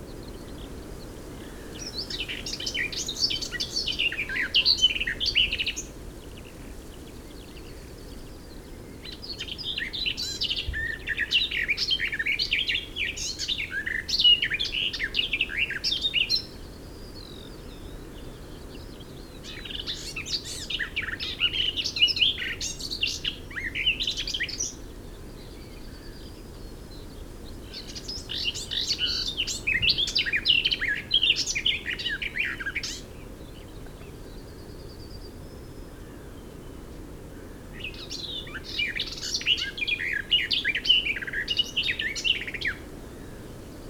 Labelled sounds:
Garden Warbler (Sylvia borin)
- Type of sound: song